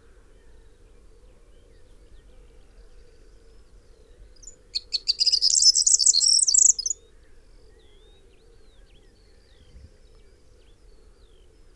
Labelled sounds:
Corn Bunting (Emberiza calandra)